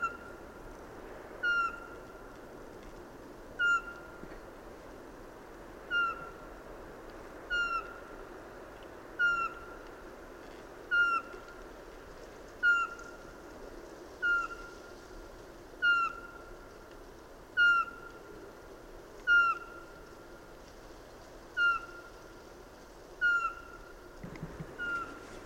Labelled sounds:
Eurasian Pygmy Owl (Glaucidium passerinum)
- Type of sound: song